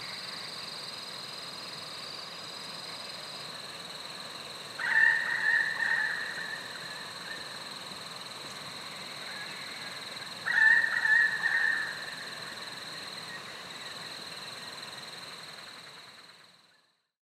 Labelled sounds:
Pied Currawong (Strepera graculina)
- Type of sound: song